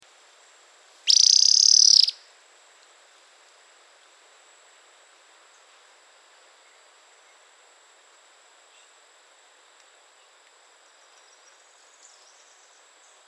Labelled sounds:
Ecuadorian Tyrannulet (Phylloscartes gualaquizae)
- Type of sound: song
- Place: Afluente, San Martin, Peru
- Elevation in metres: 1400
- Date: 2010-01-02 11:00